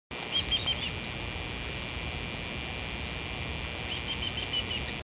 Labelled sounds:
Pied-crested Tit-Tyrant (Anairetes reguloides)
- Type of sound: call
- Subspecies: albiventris
- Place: Santa Eulalia road, Lima, Peru
- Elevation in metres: 2600
- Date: 2017-07-17 17:27